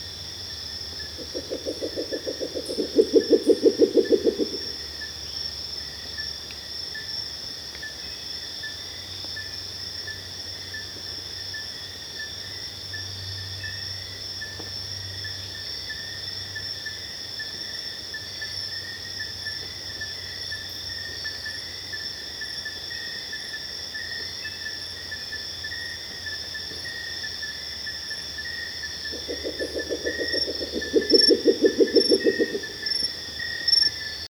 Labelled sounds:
Spectacled Owl (Pulsatrix perspicillata)